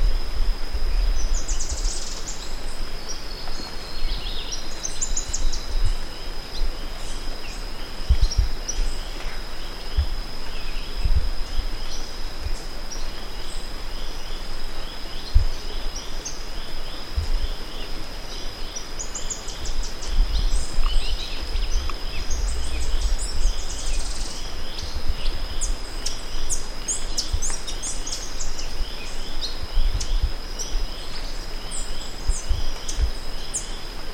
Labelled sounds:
Ash-winged Antwren (Euchrepomis spodioptila)
- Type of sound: song